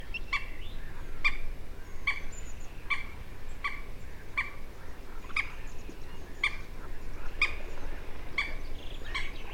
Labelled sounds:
Common Moorhen (Gallinula chloropus)
- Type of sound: alarm call
- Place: Hensies, Hainaut, Wallonie, Belgium
- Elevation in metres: 20
- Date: 2020-06-25 16:22
- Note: Call coming from reedbeds. Telinga Pro 5 + Mixpre3